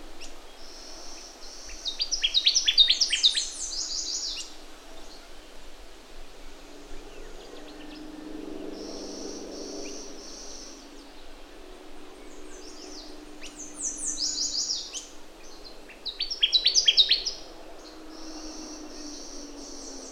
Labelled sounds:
Connecticut Warbler (Oporornis agilis)
- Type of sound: song